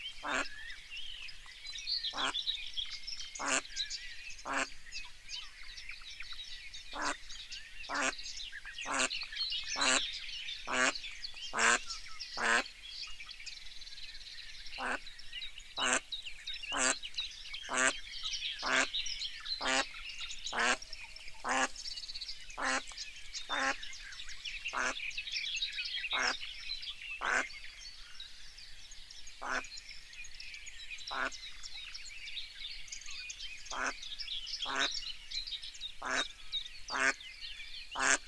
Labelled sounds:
Mallard (Anas platyrhynchos)
- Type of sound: call